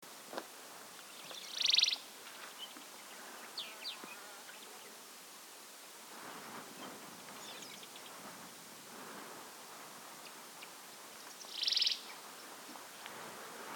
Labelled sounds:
Grey-backed Cisticola (Cisticola subruficapilla)
- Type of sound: song
- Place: Karoo National Park, South Africa
- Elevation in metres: 1000
- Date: 2013-01-25 07:00